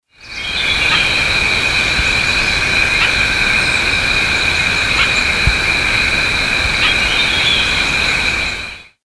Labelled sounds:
Siberian Rubythroat (Calliope calliope)
- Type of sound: call
- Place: Datieliao Gu Dao, Daxi Township, Taoyuan County, Taiwan
- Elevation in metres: 200
- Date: 2009-03-12 06:00